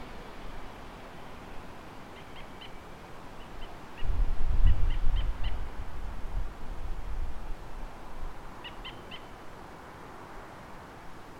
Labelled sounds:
Common Moorhen (Gallinula chloropus)
- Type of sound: nocturnal flight call
- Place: Great Britain (near London), Greater London, England, United Kingdom
- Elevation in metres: 70
- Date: 2021-02-25 22:15